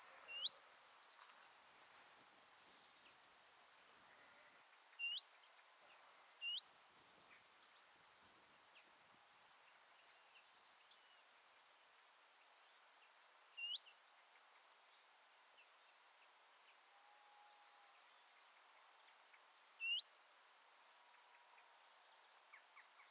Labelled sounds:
Willow Warbler (Phylloscopus trochilus)
- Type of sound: call
- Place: Underhill Farm, Peak National Park, Staffordshire, England, United Kingdom
- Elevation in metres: 340
- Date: 2017-08-08 10:30